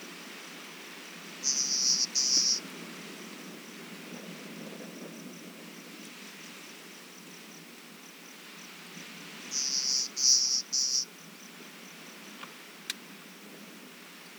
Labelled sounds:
Clay-colored Sparrow (Spizella pallida)
- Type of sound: song